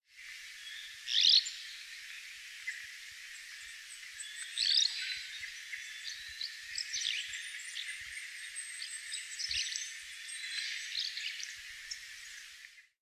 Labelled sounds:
Pale-footed Swallow (Orochelidon flavipes)
- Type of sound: call
- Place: Villa Rica-Oxapampa road, Pasco, Peru
- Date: 2008-08-03 07:00
- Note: ID certainty 100%. (Archiv. tape 536 side A track 92 seq. A)